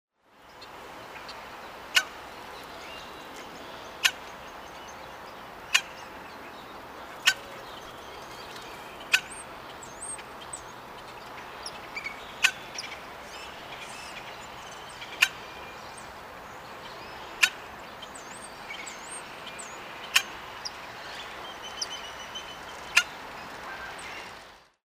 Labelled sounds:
Great-tailed Grackle (Quiscalus mexicanus)
- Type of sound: call
- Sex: male
- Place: Encanto Park (near Phoenix), Maricopa County, Arizona, United States
- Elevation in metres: 340
- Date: 2017-02-13 09:38